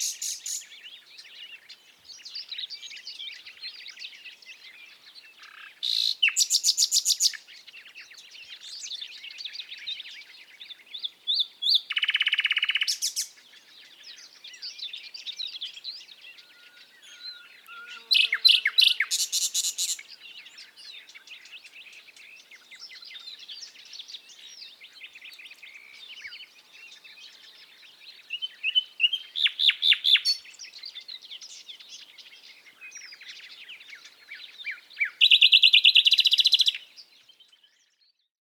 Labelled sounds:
Common Nightingale (Luscinia megarhynchos)
- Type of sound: song